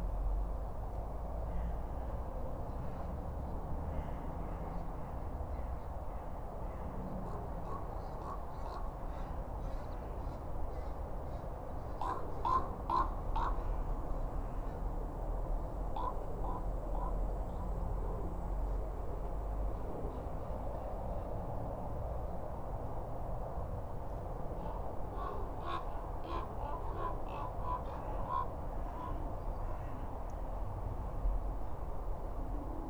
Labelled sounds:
Northern Raven (Corvus corax)
- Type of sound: flight call
- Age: adult
- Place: Great Britain (near Highbridge), Somerset, England, United Kingdom
- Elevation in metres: 10
- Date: 2024-03-25 06:59